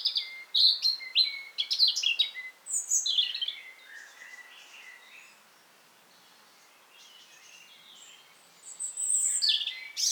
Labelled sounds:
European Robin (Erithacus rubecula)
- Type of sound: song